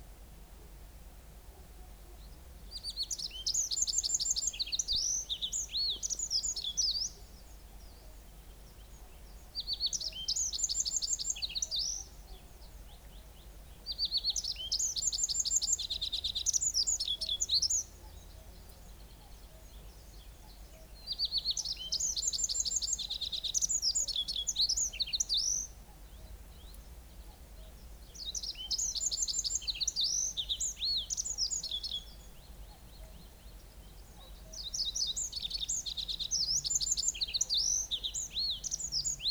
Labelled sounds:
Olive-backed Pipit (Anthus hodgsoni)
- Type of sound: song